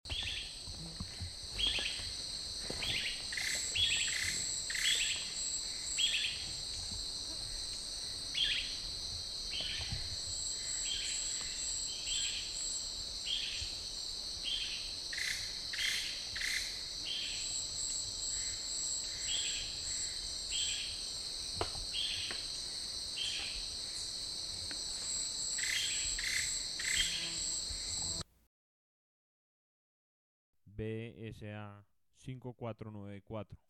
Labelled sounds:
Yellow-throated Flycatcher (Conopias parvus)